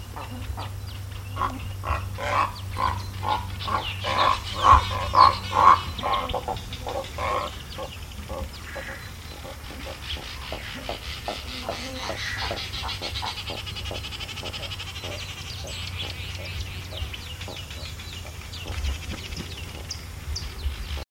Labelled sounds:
Black-headed Heron (Ardea melanocephala)
- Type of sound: Breeding colony
- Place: Grahamstown, Western District, Eastern Cape, South Africa
- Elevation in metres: 550
- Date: 2014-10-14 16:30
- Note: No modification. Heronry in tall Eucaluptus trees. Breeding pairs at nests